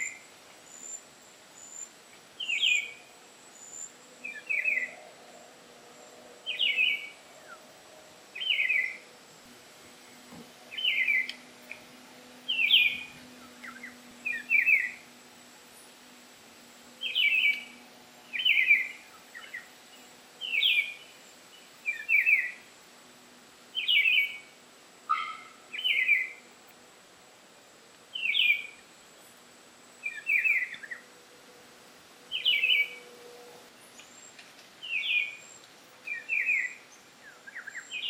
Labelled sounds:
Buff-throated Saltator (Saltator maximus)